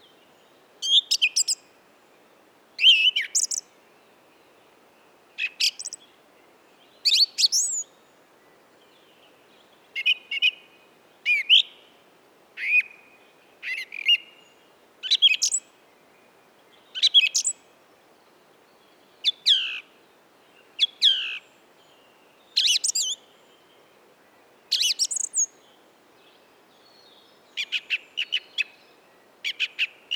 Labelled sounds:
Song Thrush (Turdus philomelos)
- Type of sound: song